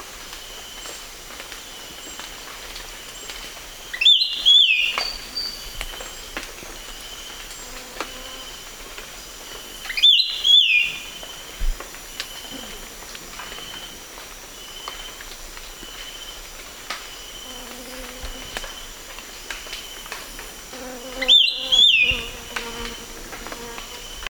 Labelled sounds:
Ringed Antpipit (Corythopis torquatus)
- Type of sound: song